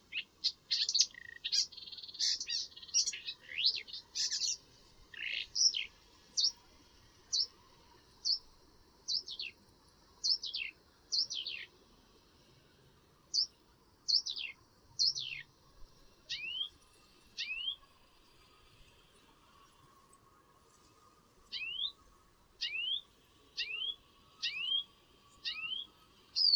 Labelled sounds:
Marsh Warbler (Acrocephalus palustris)
- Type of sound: song